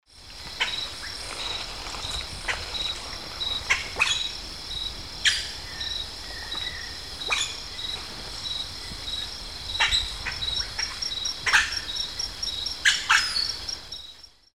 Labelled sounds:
Red-bellied Grackle (Hypopyrrhus pyrohypogaster)
- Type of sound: Group calls
- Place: Reserva La Forzosa (Vereda Roble arriba), Anori, Antioquia, Colombia
- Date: 2000-06-03